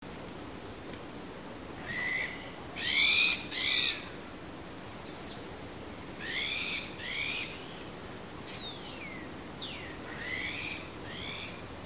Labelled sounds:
Iberian Magpie (Cyanopica cooki)
- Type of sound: call
- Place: Lagos, Faro, Portugal
- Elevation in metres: 0
- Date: 2014-08-15 07:00